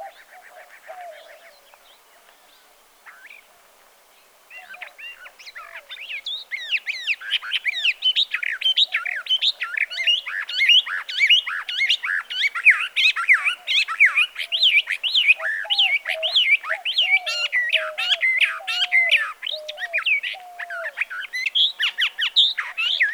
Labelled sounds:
Grey Thrasher (Toxostoma cinereum)
- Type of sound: call